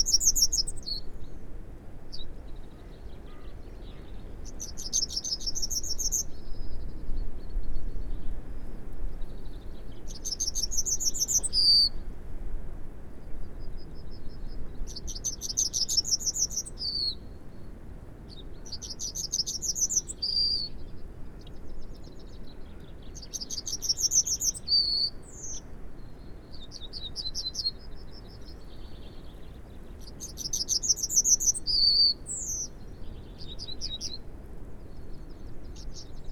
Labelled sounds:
Yellowhammer (Emberiza citrinella)
- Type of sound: song